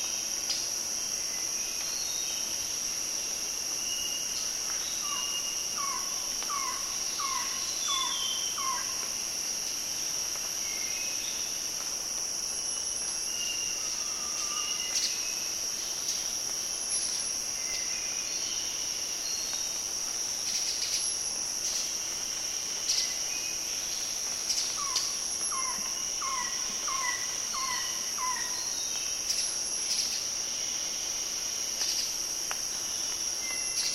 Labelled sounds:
Red-naped Trogon (Harpactes kasumba)
- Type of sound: song